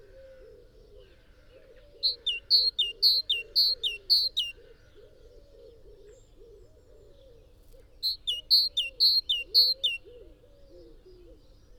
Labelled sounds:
Great Tit (Parus major)
- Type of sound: call